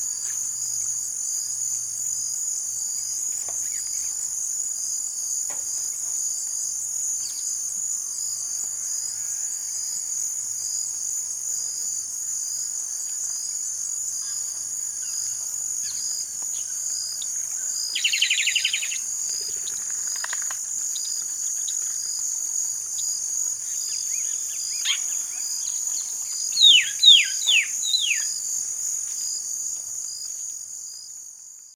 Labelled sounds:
Unicolored Blackbird (Agelasticus cyanopus)